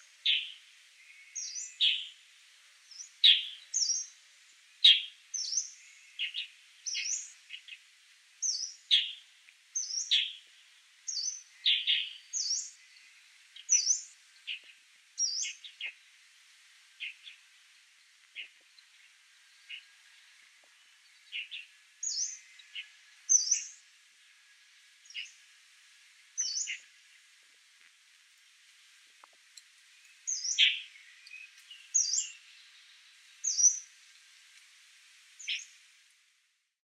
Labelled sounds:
Yellow-browed Warbler (Phylloscopus inornatus)